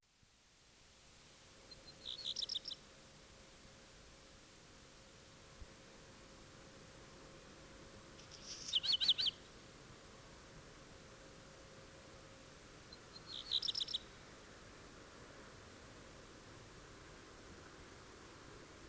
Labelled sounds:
Black Redstart (Phoenicurus ochruros)
- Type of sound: song
- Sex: male
- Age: adult
- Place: Faaborg, Faaborg-Midtfyn Municipality, Region of Southern Denmark, Denmark
- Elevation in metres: 0
- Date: 2003-05-18 05:30